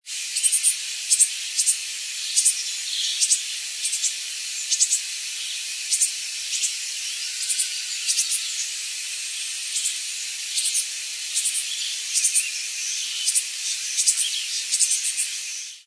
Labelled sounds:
Rusty-browed Warbling Finch (Microspingus erythrophrys)
- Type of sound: call
- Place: PP Potrero de Yala, Jujuy, Argentina
- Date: 2005-01-29